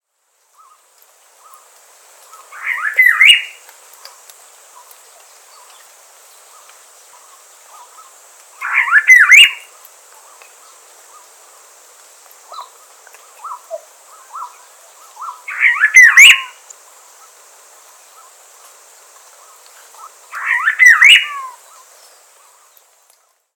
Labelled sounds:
Malayan Laughingthrush (Trochalopteron peninsulae)
- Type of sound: song
- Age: adult
- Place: Cameron Highlands (near Brinchang), Pahang, Malaysia
- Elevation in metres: 1600
- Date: 2023-12-16 10:30